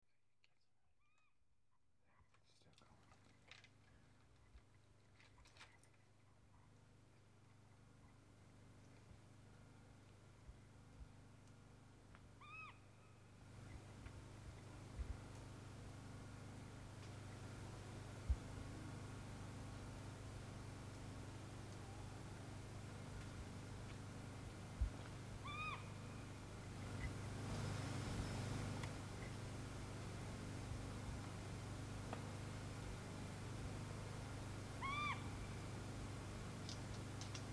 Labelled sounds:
Stygian Owl (Asio stygius)
- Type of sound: call
- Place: Provincia de Calca, Cuzco Region, Peru
- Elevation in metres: 2850
- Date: 2010-06-16 20:36